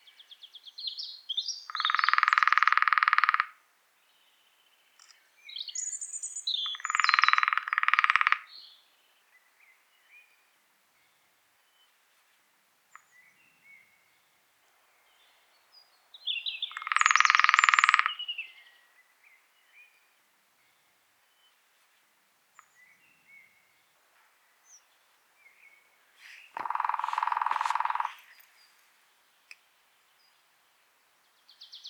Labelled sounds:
Lesser Spotted Woodpecker (Dryobates minor)